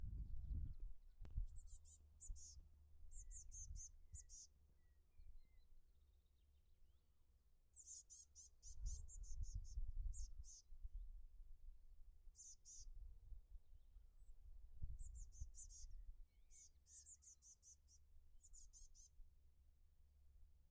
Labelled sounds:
Eurasian Blue Tit (Cyanistes caeruleus)
- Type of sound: begging call
- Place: Plouha, Côtes-d'Armor, Bretagne, France
- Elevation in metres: 30
- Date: 2020-05-18 11:30